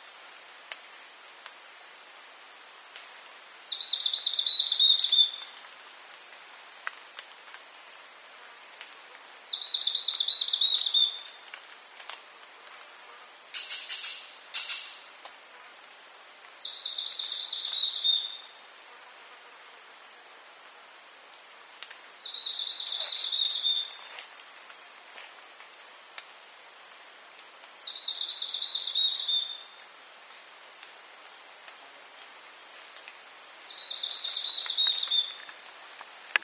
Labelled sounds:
Ferruginous-backed Antbird (Myrmoderus ferrugineus)
- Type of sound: song